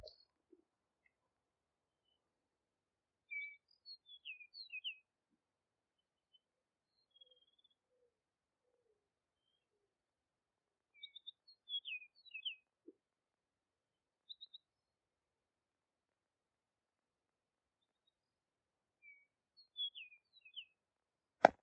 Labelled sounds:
Eastern Meadowlark (Sturnella magna)
- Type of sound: song
- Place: Seligman, Yavapai County, Arizona, United States
- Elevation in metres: 1700
- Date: 2021-04-03 05:30